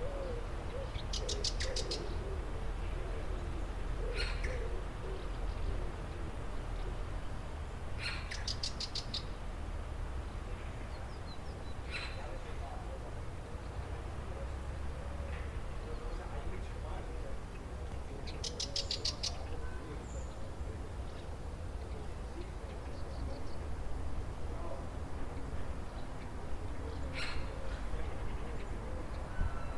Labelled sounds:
Sardinian Warbler (Curruca melanocephala)